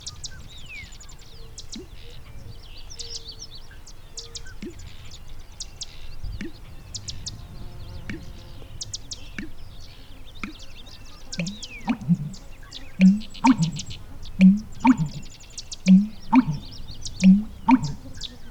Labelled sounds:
American Bittern (Botaurus lentiginosus)
- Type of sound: song
- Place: Necedah Wildlife Refuge, United States
- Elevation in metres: 280
- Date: 2018-05-26 19:30
- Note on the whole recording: Two sets of calls from a very close bittern in the reeds. 2nd call a bit louder (1:32)